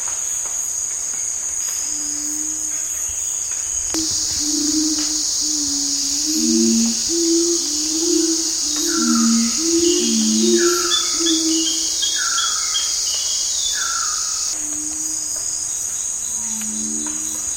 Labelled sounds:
Goliath Coucal (Centropus goliath)